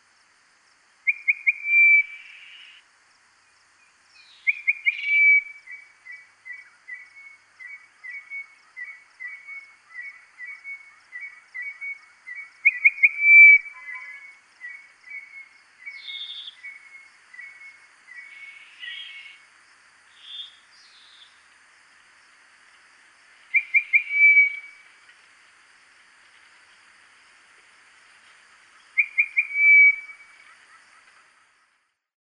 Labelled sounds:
Orange-breasted Bushshrike (Chlorophoneus sulfureopectus)
- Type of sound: song